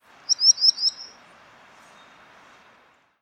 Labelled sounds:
Common Sandpiper (Actitis hypoleucos)
- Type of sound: call
- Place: Estuário do Âncora, Caminha, Viana do Castelo, Portugal
- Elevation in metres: 0
- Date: 2024-01-27 17:54